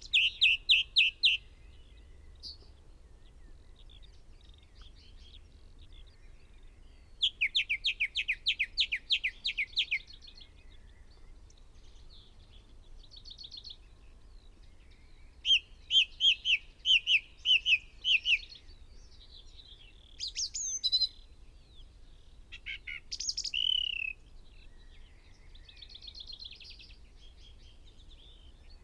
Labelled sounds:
Song Thrush (Turdus philomelos)
- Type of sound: song